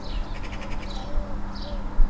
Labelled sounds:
Eurasian Magpie (Pica pica)
- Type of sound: call
- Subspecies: pica
- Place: Puilboreau, La Rochelle, Charente-Maritime, Nouvelle-Aquitaine, France
- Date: 2016-03-26 07:35